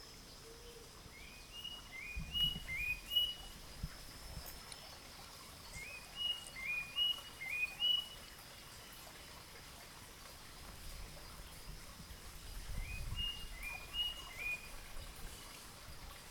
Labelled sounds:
Melanesian Flycatcher (Myiagra caledonica)
- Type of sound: song
- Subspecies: melanura
- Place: Enfitanna, Vanuatu
- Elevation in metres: 440
- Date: 2020-10-10 05:30